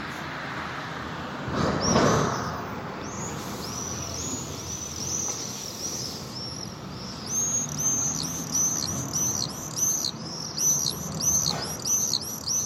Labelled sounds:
Common Swift (Apus apus)
- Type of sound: duet
- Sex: female, male
- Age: adult
- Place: Observatoriegatan (near Stockholm), Stockholm Municipality, Stockholms län, Sweden
- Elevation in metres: 40
- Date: 2021-06-24 12:00
- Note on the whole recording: Sounds heard from the nest under a terrace in a house in the center of Stockholm.I believe it is the pair calling